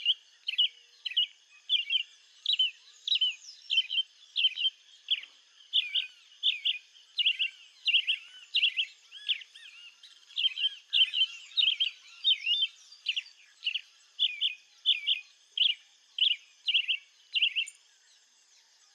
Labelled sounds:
Black-billed Thrush (Turdus ignobilis)
- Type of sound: song